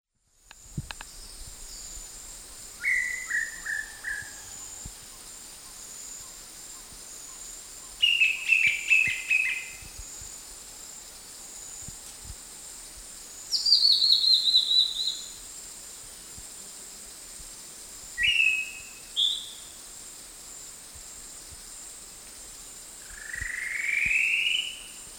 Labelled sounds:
Lawrence's Thrush (Turdus lawrencii)
- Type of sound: song
- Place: Cristalino Jungle Lodge, Mato Grosso, Brazil
- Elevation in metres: 260
- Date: 2006-06-25
- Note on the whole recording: Singing from canopy